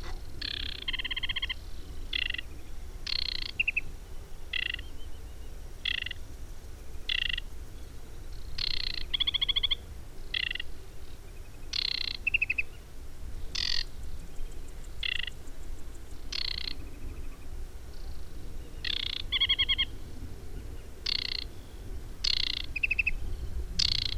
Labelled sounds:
Aquatic Warbler (Acrocephalus paludicola)
- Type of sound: song